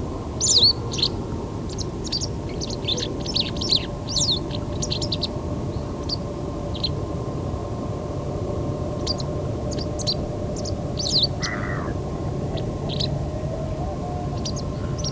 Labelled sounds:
White Wagtail (Motacilla alba)
- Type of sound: autumn singing